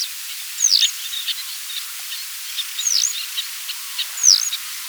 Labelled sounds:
Western Yellow Wagtail (Motacilla flava)
- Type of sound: song
- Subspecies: iberiae
- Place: Saintes-Maries-de-la-Mer, Bouches-du-Rhône, Provence-Alpes-Côte d'Azur, France
- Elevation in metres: 0
- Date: 2017-05-26 20:00